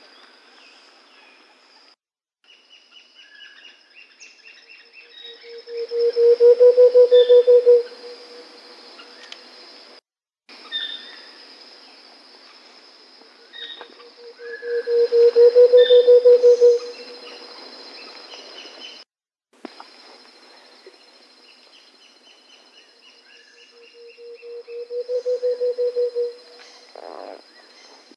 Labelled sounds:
Variegated Antpitta (Grallaria varia)
- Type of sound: song